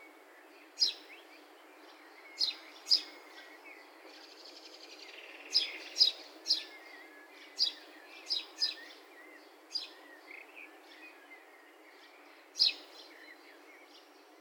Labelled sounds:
House Sparrow (Passer domesticus)